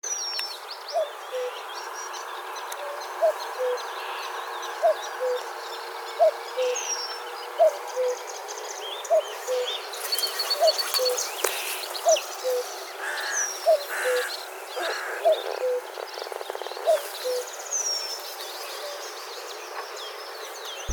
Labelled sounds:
Common Cuckoo (Cuculus canorus)
- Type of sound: song
- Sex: male
- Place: Novocheboksarsk, gorod Novocheboksarsk, Chuvashia, Russian Federation
- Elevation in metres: 80
- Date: 2014-05-27 09:30